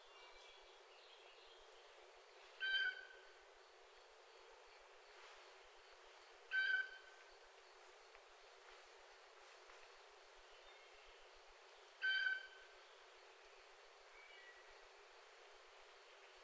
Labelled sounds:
Blue Jay (Cyanocitta cristata)
- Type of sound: call
- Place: Sewanee, Franklin County, Tennessee, United States
- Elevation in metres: 580
- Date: 2007-07-01 19:32
- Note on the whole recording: Hollow toots